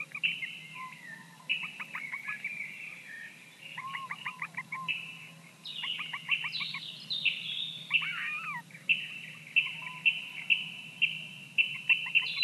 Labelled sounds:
Water Rail (Rallus aquaticus)
- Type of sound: song